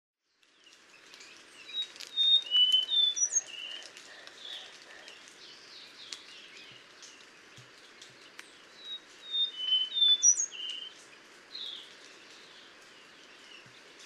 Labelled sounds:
Brown Scrub Robin (Cercotrichas signata)
- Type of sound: song
- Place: Kurisa Moya, Tzaneen, Limpopo, South Africa
- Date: 2013-02-06 06:00